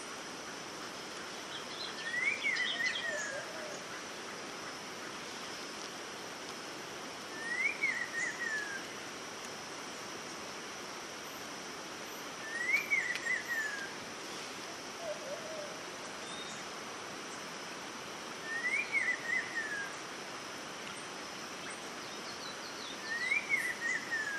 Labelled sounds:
Slate-colored Grosbeak (Saltator grossus)
- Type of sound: song